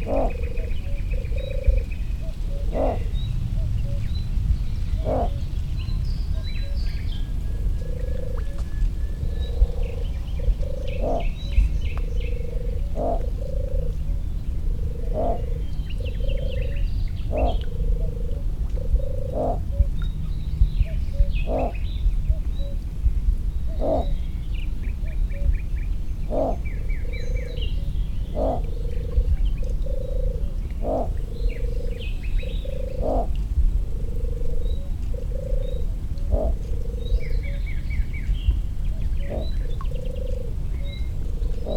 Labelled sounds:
Little Bittern (Ixobrychus minutus)
- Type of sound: song